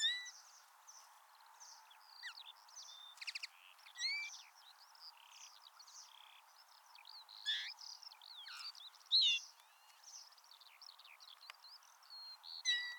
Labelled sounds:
Common Linnet (Linaria cannabina)
- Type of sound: song